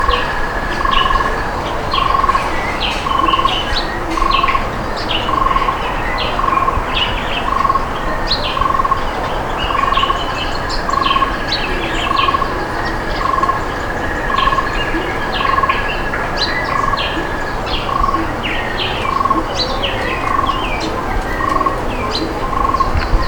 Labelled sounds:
Yellow-rumped Tinkerbird (Pogoniulus bilineatus)
- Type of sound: song
- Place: South Ridge, Berea, Durban Metro, KwaZulu-Natal, South Africa
- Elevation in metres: 140
- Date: 2017-03-26 10:00
- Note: At first thought it was red-fronted tinkerbird, which has not been at the location for two years. The pitch however is more like yellow-rumped. This is the first time I have heard this call variation of this bird which is resident every day, all year long!